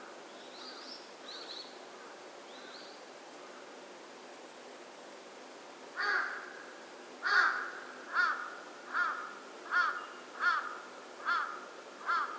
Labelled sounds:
Large-billed Crow (Corvus macrorhynchos)